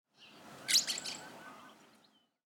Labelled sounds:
Eurasian Crag Martin (Ptyonoprogne rupestris)
- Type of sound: flight call
- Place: Cordes-sur-Ciel, Tarn, Occitanie, France
- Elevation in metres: 280
- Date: 2023-03-13 16:20